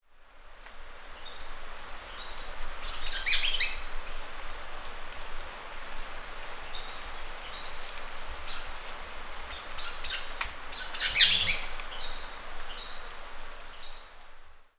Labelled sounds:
Eungella Honeyeater (Bolemoreus hindwoodi)
- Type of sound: song
- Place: Diggings Rd, Eungella, Queensland, Australia
- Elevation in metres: 850
- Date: 2012-12-16 15:30